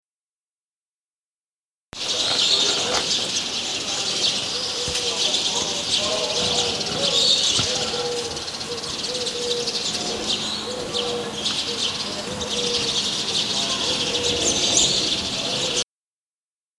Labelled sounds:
House Sparrow (Passer domesticus)
- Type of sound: alarm call, call, flight call
- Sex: female, male
- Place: Santa Maria, Mato Santo Espírito(near Tavira), Tavira, Faro, Portugal
- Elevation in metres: 30
- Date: 2018-08-15 19:44